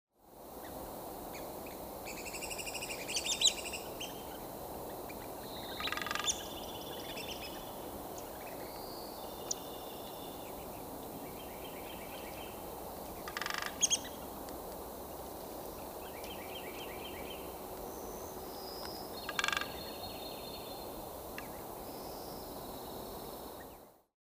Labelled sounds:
Red-cockaded Woodpecker (Leuconotopicus borealis)
- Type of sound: call, drumming
- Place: St. Sebastian River Preserve SP, Brevard County, Florida, United States
- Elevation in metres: 10
- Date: 2017-03-22 08:42